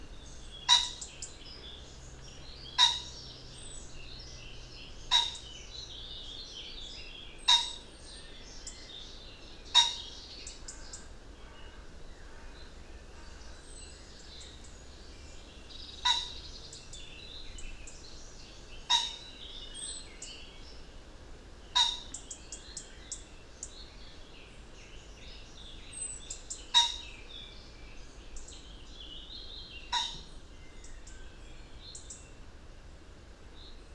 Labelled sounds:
Common Pheasant (Phasianus colchicus)
- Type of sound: alarm call
- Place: Bonrepos, Hautes-Pyrénées, Occitanie, France
- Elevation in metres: 500
- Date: 2019-05-20 08:30
- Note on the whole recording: wildtronics mono amplified tascam dr05 oak forest between crops